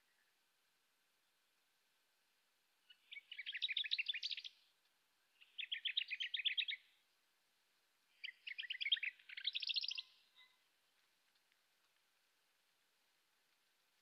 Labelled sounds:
Radde's Warbler (Phylloscopus schwarzi)
- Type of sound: song